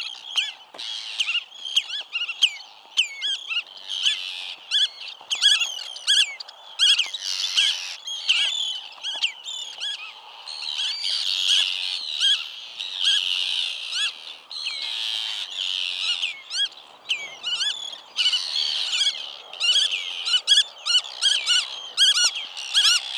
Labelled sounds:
Arctic Tern (Sterna paradisaea)